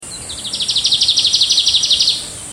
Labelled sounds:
Hume's Treecreeper (Certhia manipurensis)
- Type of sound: song
- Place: Doi Inthanon National Park, Thailand
- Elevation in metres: 1700
- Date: 2017-02-15 11:00